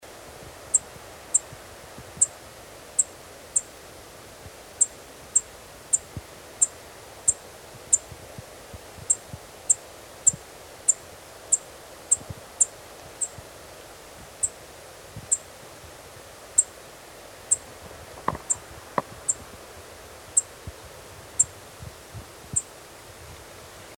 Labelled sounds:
Pale-naped Brushfinch (Atlapetes pallidinucha)
- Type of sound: call
- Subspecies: papallactae
- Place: Zamora-Chinchipe: páramo of Cordillera Las Lagunillas, Ecuador
- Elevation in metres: 3250
- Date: 2004-11-16 18:22